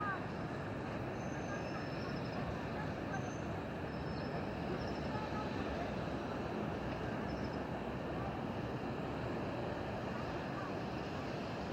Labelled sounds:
Dunnock (Prunella modularis)
- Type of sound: flight call
- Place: Observatorielunden (near Stockholm), Stockholm Municipality, Stockholms län, Sweden
- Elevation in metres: 40
- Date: 2022-09-29 09:00